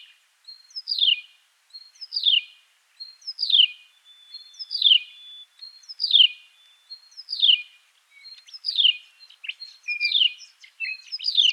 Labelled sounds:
Chirruping Wedgebill (Psophodes cristatus)
- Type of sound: song